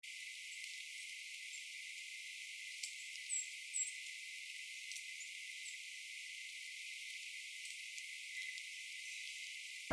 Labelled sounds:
Eurasian Treecreeper (Certhia familiaris)
- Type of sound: call
- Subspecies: persica
- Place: Elbrusskiy rayon, Kabardino-Balkarskaya Republits, Russian Federation
- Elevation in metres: 2300
- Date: 2016-10-11 13:30